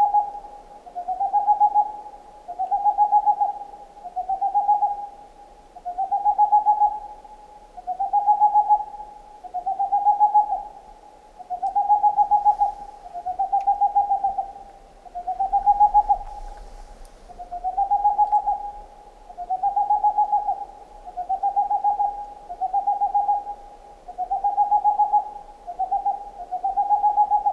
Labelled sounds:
Boreal Owl (Aegolius funereus)